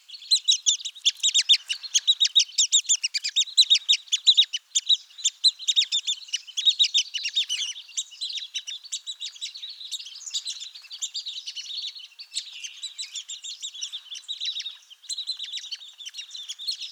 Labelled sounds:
Pygmy Nuthatch (Sitta pygmaea)
- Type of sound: call